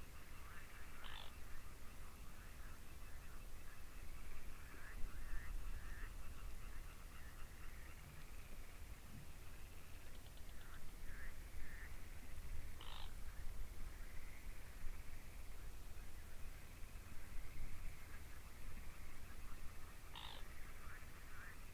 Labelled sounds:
Baillon's Crake (Zapornia pusilla)
- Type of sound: call